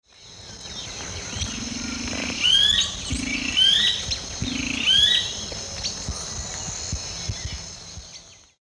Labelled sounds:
Blackish Rail (Pardirallus nigricans)
- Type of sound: song
- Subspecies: nigricans
- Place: Pastaza: Canelos, Ecuador
- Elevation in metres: 500
- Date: 1996-09-20 6:38